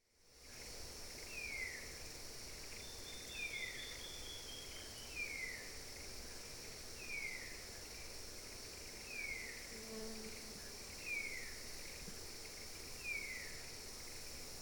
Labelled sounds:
Slaty-capped Shrike-Vireo (Vireolanius leucotis)
- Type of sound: song
- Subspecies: simplex
- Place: Parauapebas, Pará, Brazil
- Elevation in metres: 320
- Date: 2022-06-25 11:10